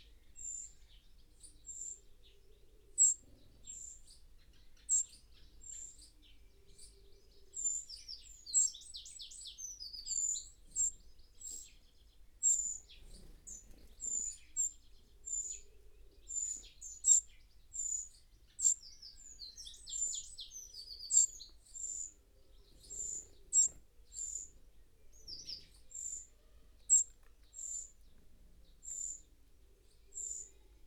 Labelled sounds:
Eurasian Wren (Troglodytes troglodytes)
- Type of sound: call